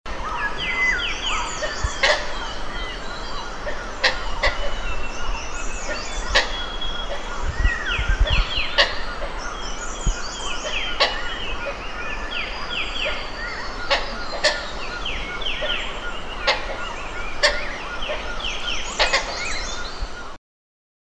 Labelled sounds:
Rufous-necked Hornbill (Aceros nipalensis)
- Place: Shemgang, Bhutan
- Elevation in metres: 1200
- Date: 2010-01-05